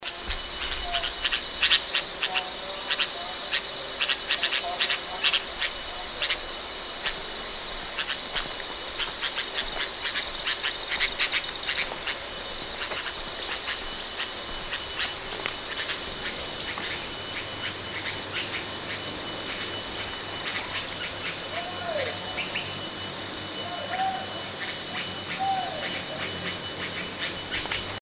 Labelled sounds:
Red-vented Bulbul (Pycnonotus cafer)
- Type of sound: call
- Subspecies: bengalensis
- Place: Narphung, Trashigang, Bhutan
- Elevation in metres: 2100
- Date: 2012-11-21 09:00
- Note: Agitated bird next to the road